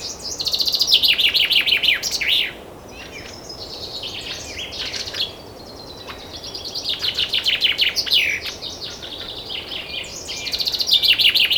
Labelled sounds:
Common Chaffinch (Fringilla coelebs)
- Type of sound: song